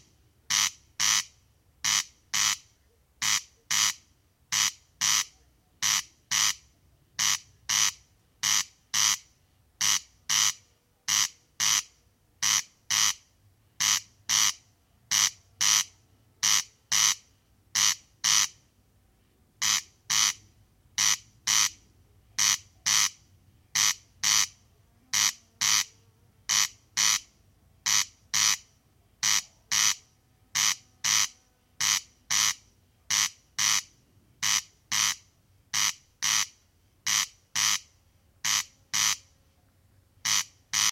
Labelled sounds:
Corn Crake (Crex crex)
- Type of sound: song